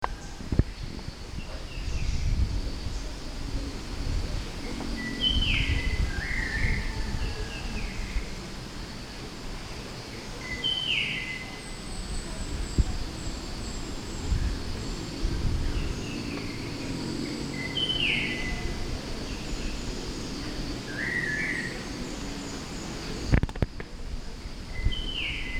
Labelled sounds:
Philippine Bulbul (Hypsipetes philippinus)
- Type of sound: call
- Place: Tanay, Rizal, Calabarzon, Philippines
- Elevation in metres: 480
- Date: 2017-10-29 07:36